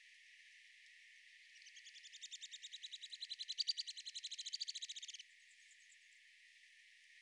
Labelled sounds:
Canyon Canastero (Asthenes pudibunda)
- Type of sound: song
- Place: Putre, Parinacota Province, Arica y Parinacota, Chile
- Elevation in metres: 3400
- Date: 2020-02-03 10:30